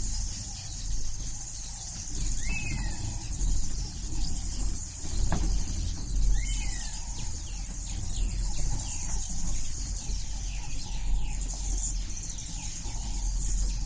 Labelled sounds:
African Harrier-Hawk (Polyboroides typus)
- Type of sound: call